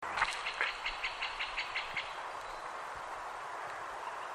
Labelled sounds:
Middle Spotted Woodpecker (Dendrocoptes medius)
- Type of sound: alarm call
- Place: Königstuhl Heidelberg, Germany
- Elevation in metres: 550
- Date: 2016-12-08 12:00